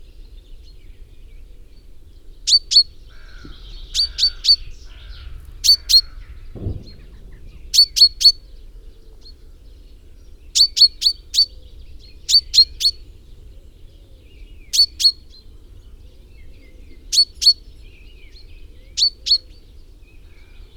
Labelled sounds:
Common Chaffinch (Fringilla coelebs)
- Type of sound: call
- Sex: male
- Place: Ryedale District (near West Lutton), North Yorkshire, England, United Kingdom
- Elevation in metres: 100
- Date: 2012-02-25 07:55